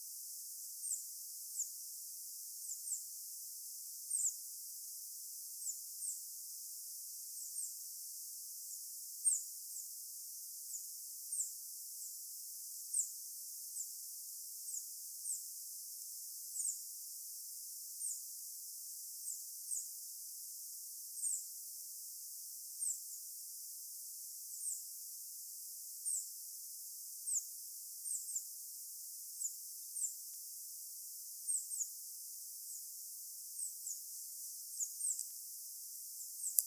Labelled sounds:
Rock Bunting (Emberiza cia)
- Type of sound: call
- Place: Ribera Baja del Ebro (near Sástago), Zaragoza, Aragon, Spain
- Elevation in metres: 320
- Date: 2023-05-13 13:30